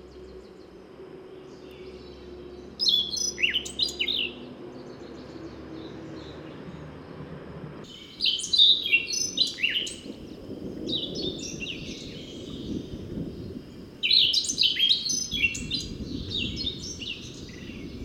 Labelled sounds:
Orange-billed Nightingale-Thrush (Catharus aurantiirostris)
- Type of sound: song